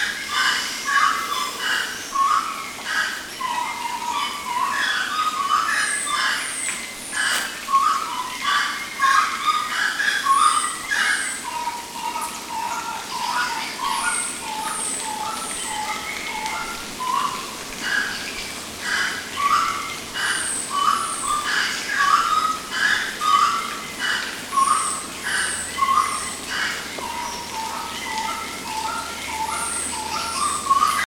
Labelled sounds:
Grey-cowled Wood Rail (Aramides cajaneus)
- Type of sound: canto